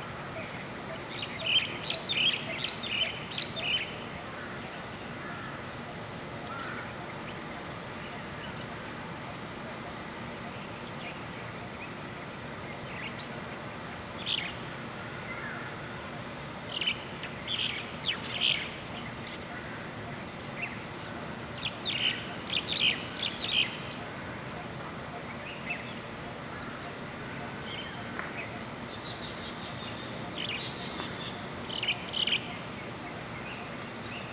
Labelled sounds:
Crested Myna (Acridotheres cristatellus)
- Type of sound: call